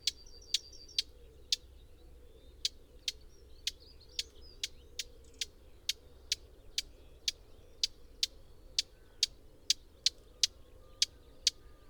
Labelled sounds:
Lesser Whitethroat (Curruca curruca)
- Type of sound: call